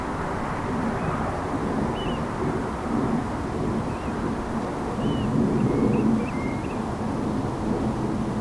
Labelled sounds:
European Golden Plover (Pluvialis apricaria)
- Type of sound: nocturnal flight call
- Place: Mouroux, Seine-et-Marne, Île-de-France, France
- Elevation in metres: 140
- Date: 2023-03-18 23:00